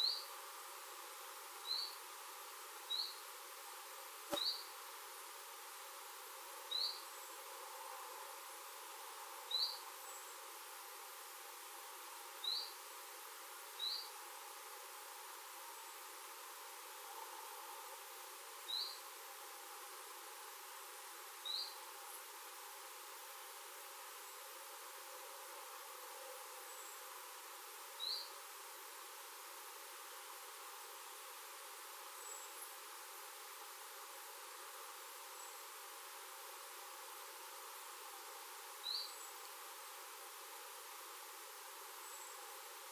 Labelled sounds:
Common Chiffchaff (Phylloscopus collybita)
- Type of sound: call